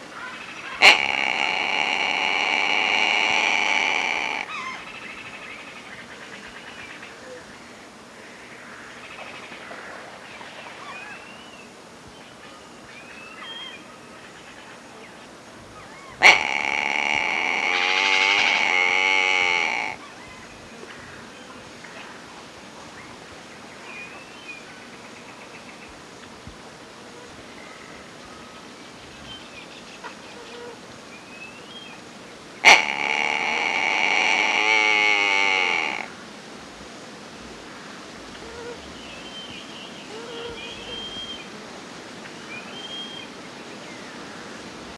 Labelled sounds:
Black-collared Hawk (Busarellus nigricollis)